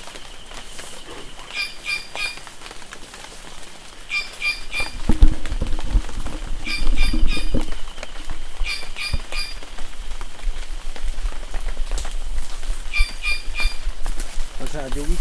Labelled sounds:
Inca Jay (Cyanocorax yncas)
- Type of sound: song